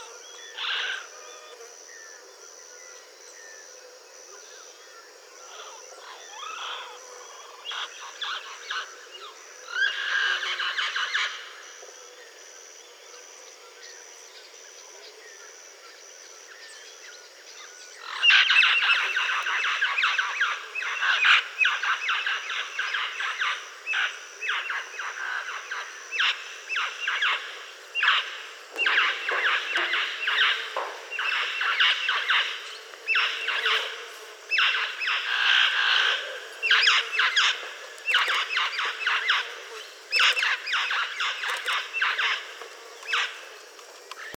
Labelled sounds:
Kawall's Amazon (Amazona kawalli)
- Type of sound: call